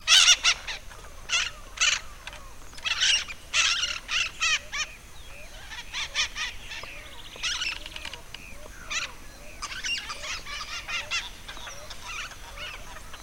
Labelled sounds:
Blue-crowned Parakeet (Thectocercus acuticaudatus)
- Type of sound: flight call
- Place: Villa Lola area, Bolivar, Venezuela
- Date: 2003-08-08 06:15
- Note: ID certainty 80%. (Archiv. tape 177 side A track 31 seq. A)